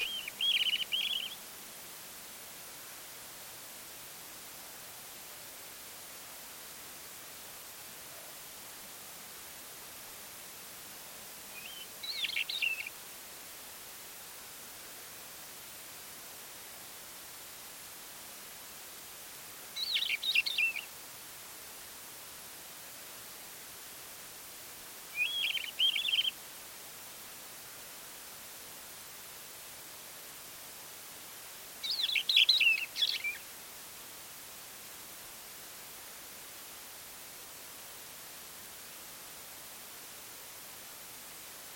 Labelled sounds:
White-crowned Wheatear (Oenanthe leucopyga)
- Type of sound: song
- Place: Har Hanegev Hadromi, Be'er Sheva, South District, Israel
- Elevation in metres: 460
- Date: 2018-02-16 10:00